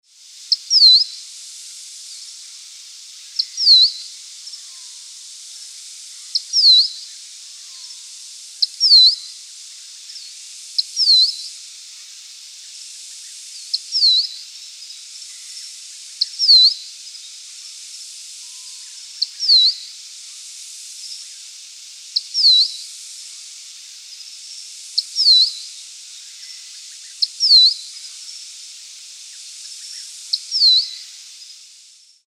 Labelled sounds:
Spot-tailed Nightjar (Hydropsalis maculicaudus)
- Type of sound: song
- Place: Estancia Golondrina, Caaguazu, Paraguay
- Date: 2000-10-05